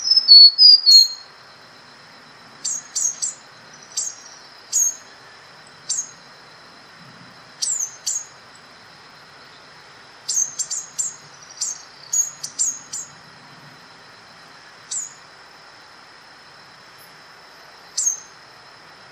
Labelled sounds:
White-rimmed Warbler (Myiothlypis leucoblephara)
- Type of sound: song